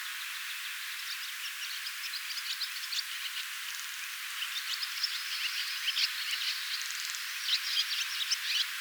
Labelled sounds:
Barn Swallow (Hirundo rustica)
- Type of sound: song
- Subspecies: tytleri
- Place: Baikal Ringing Station, Tankhoy, Irkutsk, Russian Federation
- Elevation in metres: 440
- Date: 2018-06-07 09:28